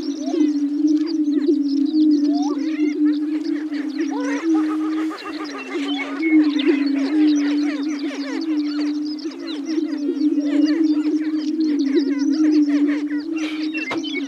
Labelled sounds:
Greater Prairie Chicken (Tympanuchus cupido)
- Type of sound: call